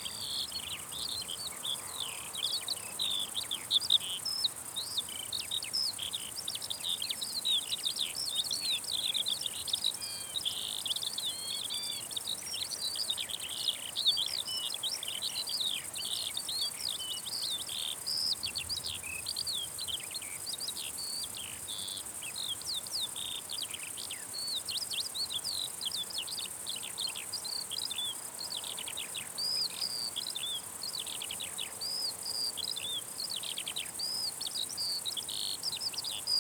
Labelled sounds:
Eurasian Skylark (Alauda arvensis)
- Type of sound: song